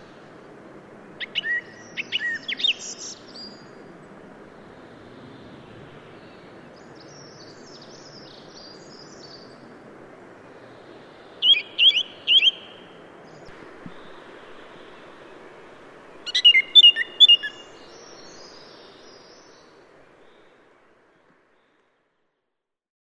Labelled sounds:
Song Thrush (Turdus philomelos)
- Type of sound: song